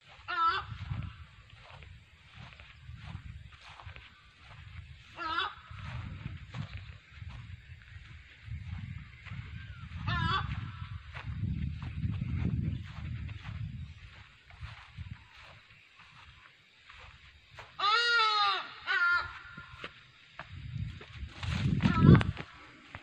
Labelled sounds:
Hadada Ibis (Bostrychia hagedash)
- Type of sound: call
- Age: adult
- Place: Mandegee farm, oloitoktok, Kenya
- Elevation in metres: 1500
- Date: 2021-05-08 18:27